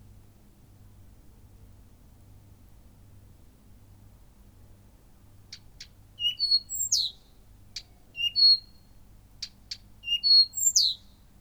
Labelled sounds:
Blyth's Reed Warbler (Acrocephalus dumetorum)